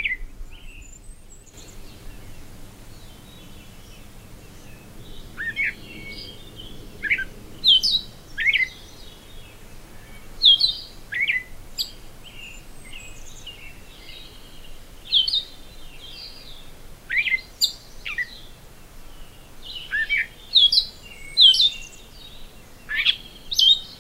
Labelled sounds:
Grey Catbird (Dumetella carolinensis)
- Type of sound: song